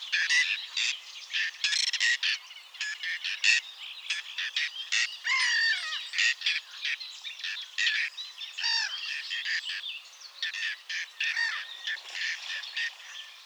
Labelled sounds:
Whiskered Tern (Chlidonias hybrida)
- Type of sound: call
- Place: Mézières-en-Brenne, Indre, Centre-Val de Loire, France
- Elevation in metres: 100
- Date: 2021-06-13 08:02